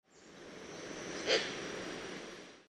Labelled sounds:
Barking Imperial Pigeon (Ducula latrans)
- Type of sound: call
- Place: FEA Tower Trail, Colo y Suva, Viti Levu, Fiji
- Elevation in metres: 280
- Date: 2012-06-23 14:54